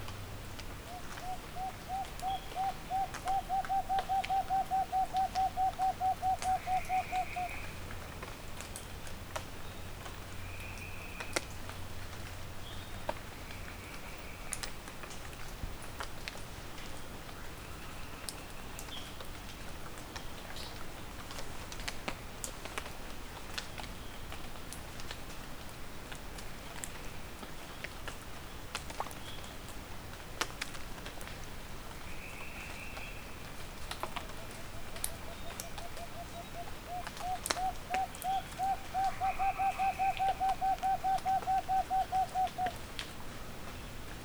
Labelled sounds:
Rufescent Screech Owl (Megascops ingens)
- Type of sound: song
- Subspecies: colombianus
- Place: Mindo (near Rancho del Medio), Cantón San Miguel de Los Bancos, Pichincha, Ecuador
- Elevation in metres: 1700
- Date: 2023-02-10 05:10